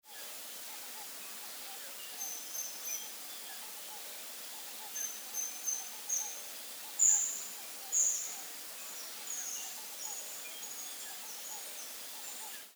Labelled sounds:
African Dwarf Kingfisher (Ispidina lecontei)
- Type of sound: call
- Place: Budongo Forest, Uganda
- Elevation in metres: 1100
- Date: 2015-03-13 09:50
- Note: See XC290427. Habitat: secondary evergreen forest